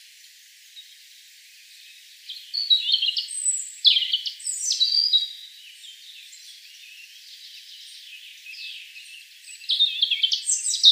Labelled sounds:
European Robin (Erithacus rubecula)
- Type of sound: song